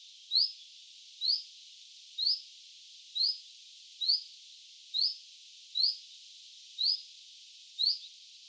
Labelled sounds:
Common Chiffchaff (Phylloscopus collybita)
- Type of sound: call
- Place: Doode Bemde (near Oud-Heverlee), Vlaams-Brabant, Vlaanderen, Belgium
- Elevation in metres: 5
- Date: 2018-05-18 10:00